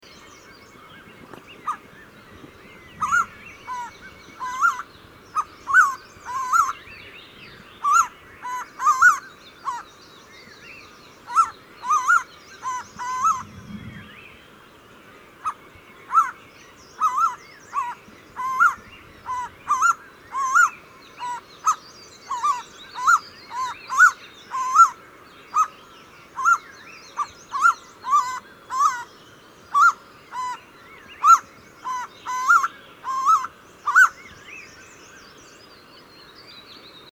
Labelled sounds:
Striated Laughingthrush (Grammatoptila striata)
- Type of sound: song
- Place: Lama Camp, near Eaglenest WLS, Arunachal Pradesh, India
- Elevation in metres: 2400
- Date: 2019-04-22 05:00